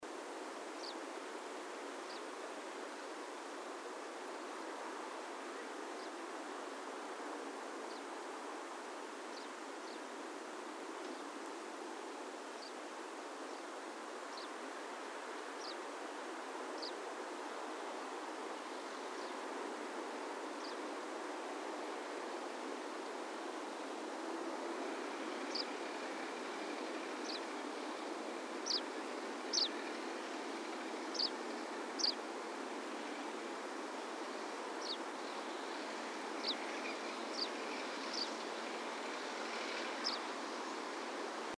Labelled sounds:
Tawny Pipit (Anthus campestris)
- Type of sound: call, flight call, migration, migration call, nocturnal fl
- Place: Zweefvliegveld Maldens Vlak, Heumen, Gelderland, Netherlands
- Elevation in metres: 30
- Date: 2020-08-29 10:17